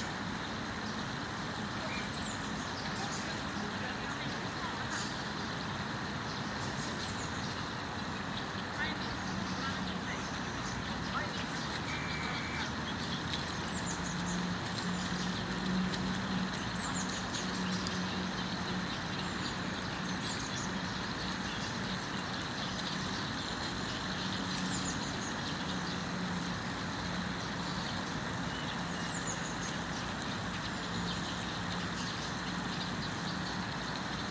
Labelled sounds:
Eurasian Reed Warbler (Acrocephalus scirpaceus)
- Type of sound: song